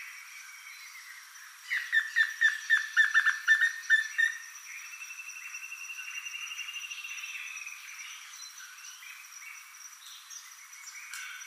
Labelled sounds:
Wing-barred Piprites (Piprites chloris)
- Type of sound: song
- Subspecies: chloris
- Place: Reserva Ecológica de Guapi Açu (REGUA), RJ, Brazil
- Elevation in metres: 30
- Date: 2015-10-13 10:30